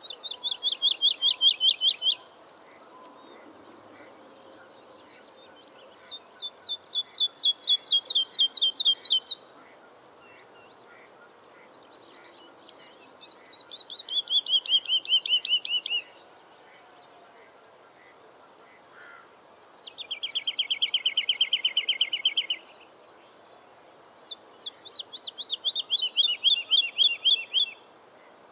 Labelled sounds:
Woodlark (Lullula arborea)
- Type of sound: song